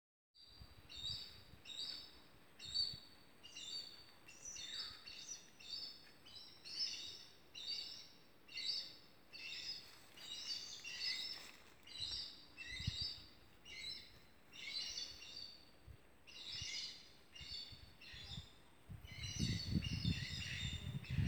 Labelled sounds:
Many-banded Aracari (Pteroglossus pluricinctus)
- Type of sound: song
- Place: Puerto Asís, Puerto Asís, Putumayo, Colombia
- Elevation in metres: 260
- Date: 2021-05-05 15:00
- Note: grupo de aves en bosque secundario